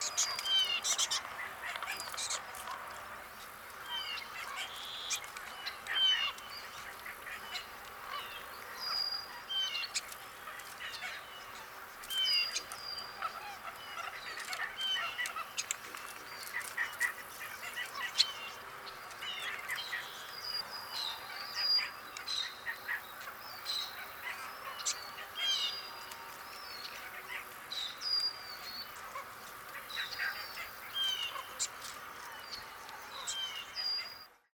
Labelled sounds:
Red-winged Blackbird (Agelaius phoeniceus)
- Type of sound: begging call